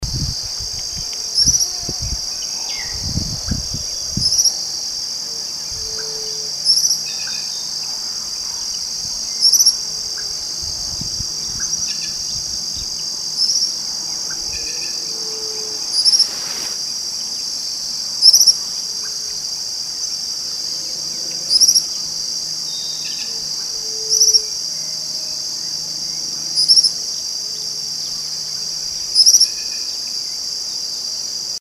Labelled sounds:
Tropical Kingbird (Tyrannus melancholicus)
- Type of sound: song
- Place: Estancia El cachape, Chaco, Argentina
- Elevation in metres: 60
- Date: 2015-11-28 07:30